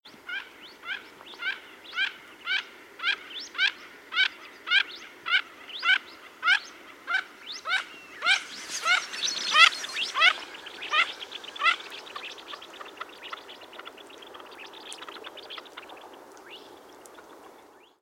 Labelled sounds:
Mandarin Duck (Aix galericulata)
- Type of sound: flight call
- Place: Diest, Vlaams-Brabant, Vlaanderen, Belgium
- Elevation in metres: 20
- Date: 2021-03-23 20:25
- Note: 3 birds in chase of each other making strange whistling noises; Approaching and flying overhead. Also some 'chicken' like sounds at the end before landing